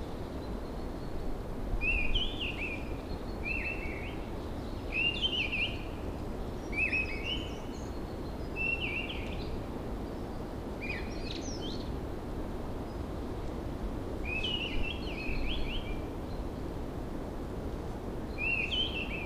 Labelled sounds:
Mistle Thrush (Turdus viscivorus)